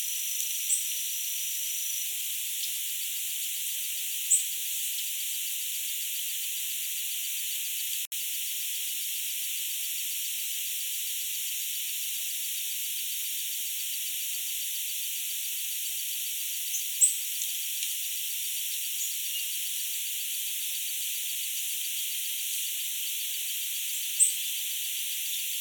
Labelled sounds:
Myrtle Warbler (Setophaga coronata)
- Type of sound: call
- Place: Watchung Reservation (near Mountainside), Union County, New Jersey, United States
- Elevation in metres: 100
- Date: 2020-10-02 11:00